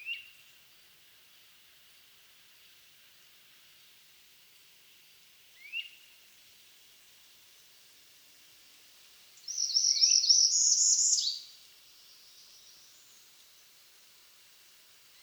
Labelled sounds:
Northern Parula (Setophaga americana)
- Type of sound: song